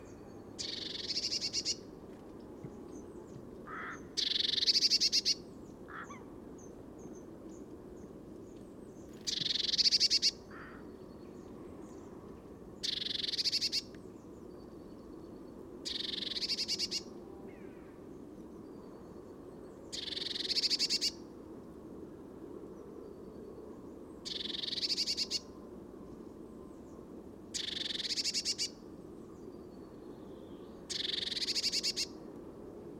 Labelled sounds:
Eurasian Blue Tit (Cyanistes caeruleus)
- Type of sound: call
- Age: adult
- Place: Arrondissement de Tournai-Mouscron (near Brunehaut), Hainaut, Wallonia, Belgium
- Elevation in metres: 20
- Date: 2023-03-02 10:35